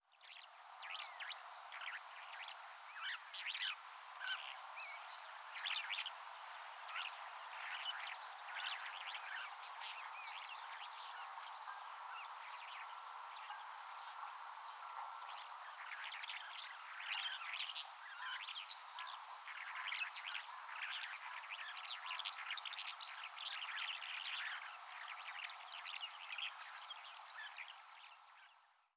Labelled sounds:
Calandra Lark (Melanocorypha calandra)
- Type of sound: flight call
- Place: Valencia de Don Juan (near Quintanilla de los Oteros), León, Castilla y León, Spain
- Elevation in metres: 900
- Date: 2023-10-09 7:55